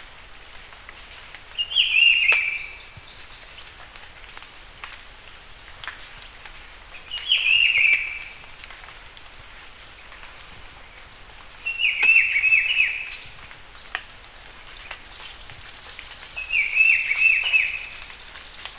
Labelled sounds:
Black-billed Peppershrike (Cyclarhis nigrirostris)
- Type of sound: song